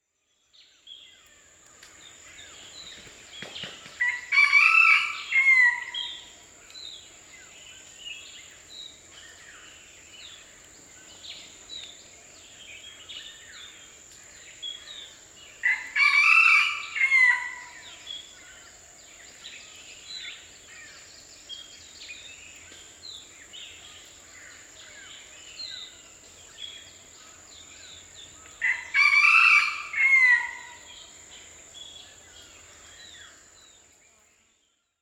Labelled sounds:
Red Junglefowl (Gallus gallus)
- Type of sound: song
- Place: Bardia National Park, Bheri, Mid-Western Region, Nepal
- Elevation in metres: 160
- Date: 2013-01-09 10:00